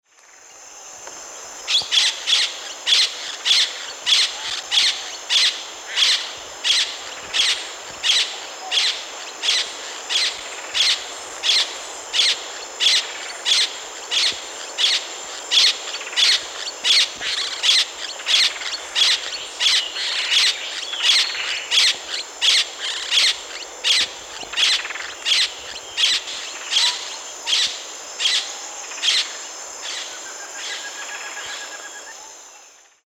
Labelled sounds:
Blue-headed Parrot (Pionus menstruus)
- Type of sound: flight call
- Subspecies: rubrigularis
- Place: Esmeraldas: Playa de Oro, foothill zone ca. 7 km E of village, Río Santiago, Ecuador
- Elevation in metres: 60